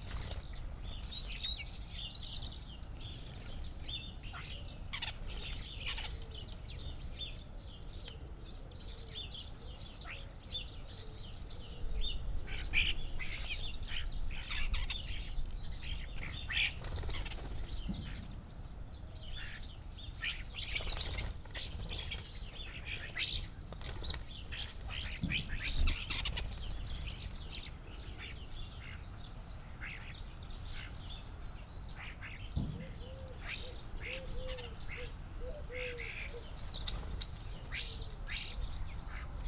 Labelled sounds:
Common Starling (Sturnus vulgaris)
- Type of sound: call